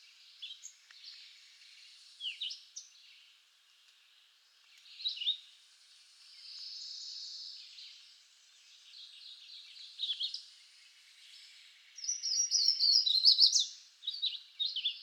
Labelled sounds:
Yellow-throated Warbler (Setophaga dominica)
- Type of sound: song